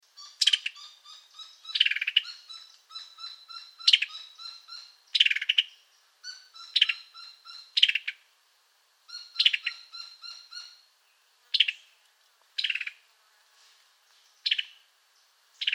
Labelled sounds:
Summer Tanager (Piranga rubra)
- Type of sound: call
- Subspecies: cooperi
- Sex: male
- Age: adult
- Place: San Bernardino National Wildlife Refuge, Cochise County, Arizona, United States
- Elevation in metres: 1100
- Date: 2020-09-20 10:48
- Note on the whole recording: adult male from the canopy of tall cottonwood trees, going from purring calls to more like kit-i-tuck after 2:15; almost certainly a local breeder, not a migrant